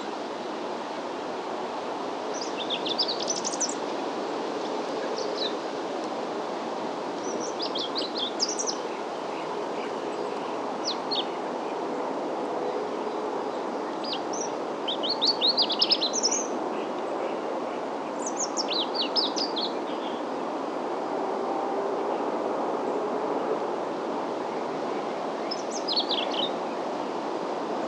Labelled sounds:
Pallas's Leaf Warbler (Phylloscopus proregulus)
- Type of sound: song